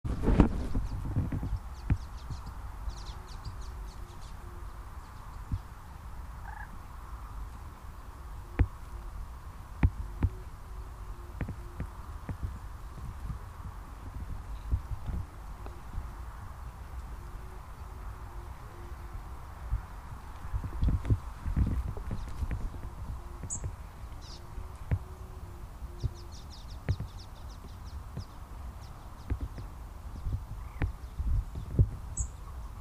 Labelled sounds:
Common Waxbill (Estrilda astrild)
- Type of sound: flight call
- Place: charca de diego puertas, los palacios, sevilla, andalucía, Spain
- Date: 2014-11-16